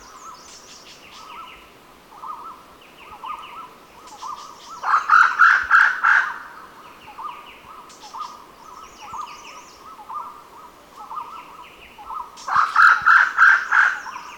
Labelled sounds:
Grey Peacock-Pheasant (Polyplectron bicalcaratum)
- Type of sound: call